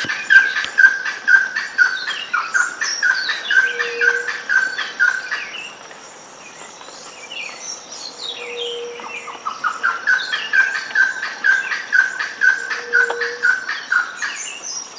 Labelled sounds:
Brown Wood Rail (Aramides wolfi)
- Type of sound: song